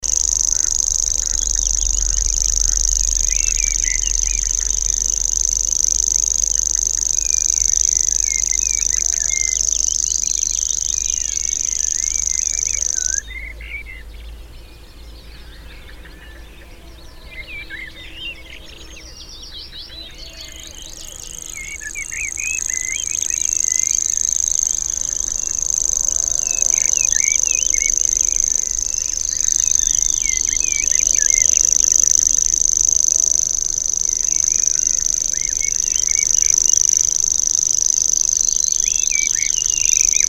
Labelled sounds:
Common Grasshopper Warbler (Locustella naevia)
- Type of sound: song
- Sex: male
- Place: Dervaig, Argyll and Bute, Scotland, United Kingdom
- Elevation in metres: 0
- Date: 2011-05-01 06:57
- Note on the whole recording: Grasshopper warbler soundscape ... not filtered ... parabolic